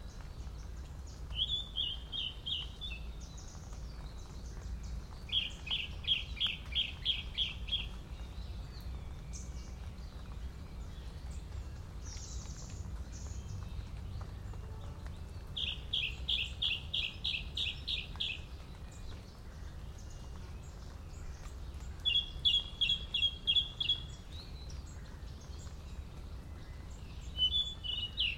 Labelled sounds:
Zappey's Flycatcher (Cyanoptila cumatilis)
- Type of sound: song